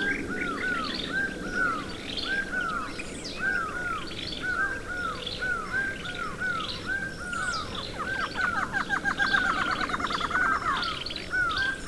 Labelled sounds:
Laughing Falcon (Herpetotheres cachinnans)